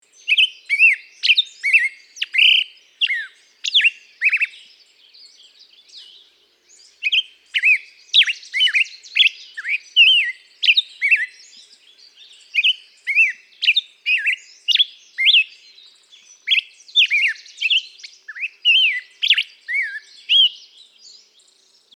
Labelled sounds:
Black-headed Grosbeak (Pheucticus melanocephalus)
- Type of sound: song
- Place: Garberville, Humboldt County, California, United States
- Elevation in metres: 160
- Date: 2014-05-17 06:45